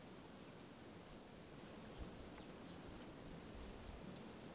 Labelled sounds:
Antillean Crested Hummingbird (Orthorhyncus cristatus)
- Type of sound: More "ricocheting-bullet" chase calls, call, flight call
- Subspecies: exilis
- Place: Zion's Hill, Saba, Netherlands
- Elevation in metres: 500
- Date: 2013-02-18 07:00
- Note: At least 3 chasing males present